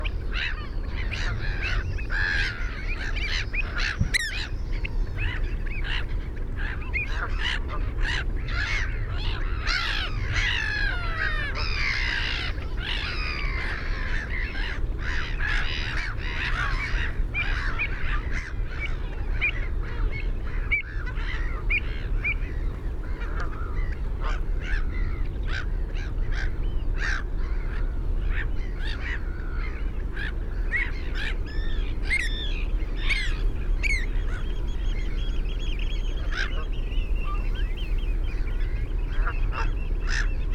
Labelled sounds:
Black-headed Gull (Chroicocephalus ridibundus)
- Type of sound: call, flight call
- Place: Suffolk Coastal District (near Gedgrave), Suffolk, England, United Kingdom
- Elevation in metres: 0
- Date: 2000-04-27 05:31